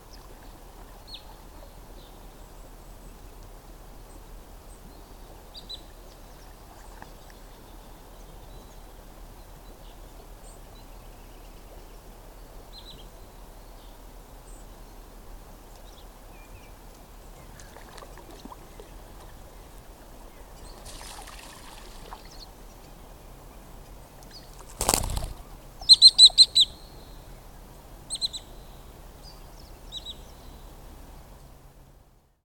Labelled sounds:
Wood Sandpiper (Tringa glareola)